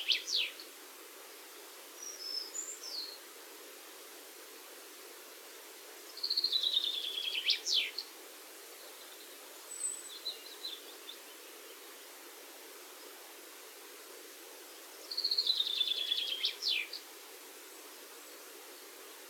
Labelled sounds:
Common Chaffinch (Fringilla coelebs)
- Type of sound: song